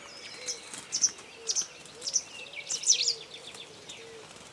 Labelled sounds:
White Wagtail (Motacilla alba)
- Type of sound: call
- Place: Arrondissement de Montbard (near Pouillenay), Côte-d'Or, Bourgogne-Franche-Comté, France
- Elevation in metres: 380
- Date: 2023-05-04 06:30